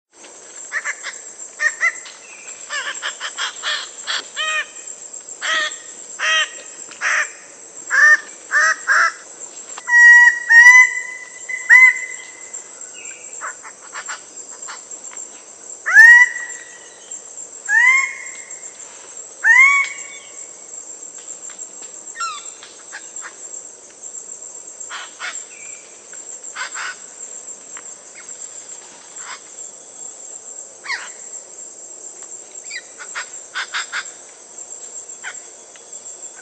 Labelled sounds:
Lesser Bird-of-paradise (Paradisaea minor)
- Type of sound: display
- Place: Nimbokrang, Papua, New Guinea, Indonesia
- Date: 2009-07-14